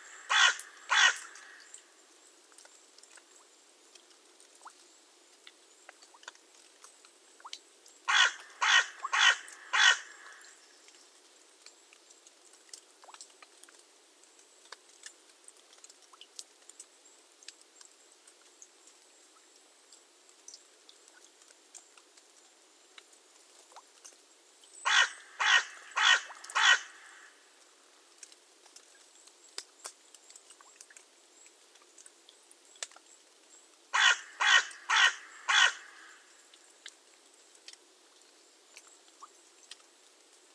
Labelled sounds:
Hooded Crow (Corvus cornix)
- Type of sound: call